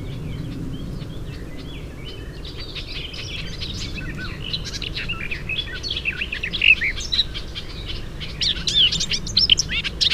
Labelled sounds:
Garden Warbler (Sylvia borin)
- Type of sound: subsong